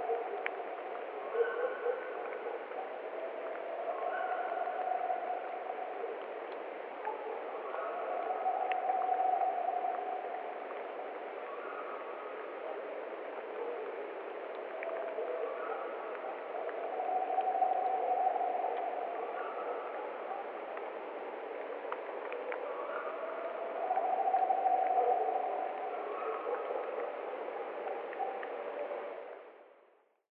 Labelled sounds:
Tawny Owl (Strix aluco)
- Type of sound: call